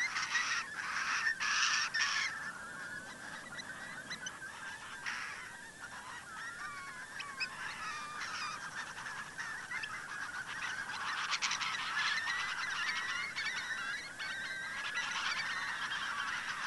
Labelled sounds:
Eurasian Whimbrel (Numenius phaeopus)
- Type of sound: chatter